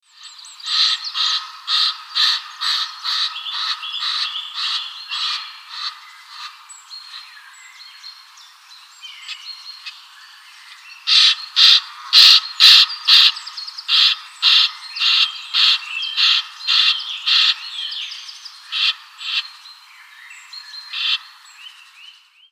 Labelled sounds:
Egyptian Goose (Alopochen aegyptiaca)
- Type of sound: call
- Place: Riesewohld, Dithmarschen, Schleswig-Holstein, Germany
- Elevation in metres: 23
- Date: 2008-04-09
- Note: in mixed dedicuous forest with some small ponds